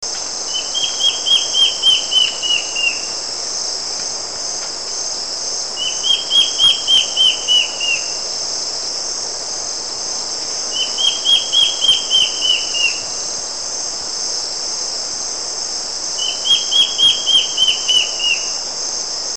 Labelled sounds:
Black-faced Antbird (Myrmoborus myotherinus)
- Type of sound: song
- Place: Peru Rio Serjali - RC Amarakaeri (Madre de Dios), Peru
- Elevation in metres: 420
- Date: 2008-04-25 15:00